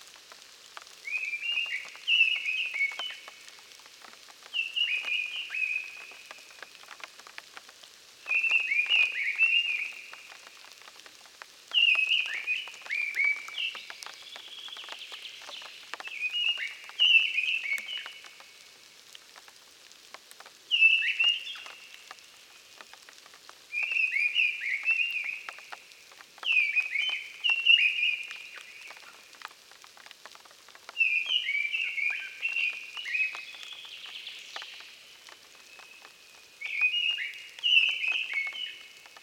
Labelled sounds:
Mistle Thrush (Turdus viscivorus)
- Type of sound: song